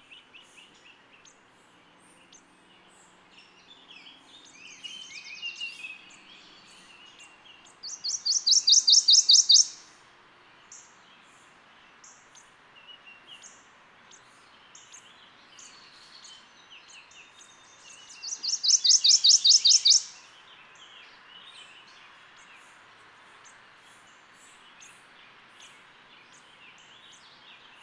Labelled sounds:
Prothonotary Warbler (Protonotaria citrea)